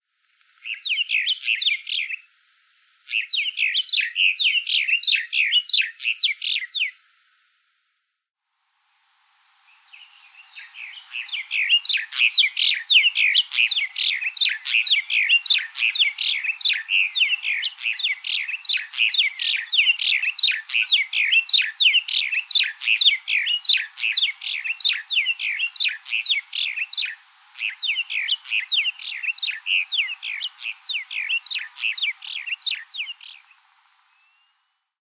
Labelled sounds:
Mountain Wheatear (Myrmecocichla monticola)
- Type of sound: flight call
- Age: adult
- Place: Emthanjeni Local Municipality, Bo-Karoo, Northern Cape, South Africa
- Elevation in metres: 1400
- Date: 2020-10-17 09:30
- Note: Displaying above cliff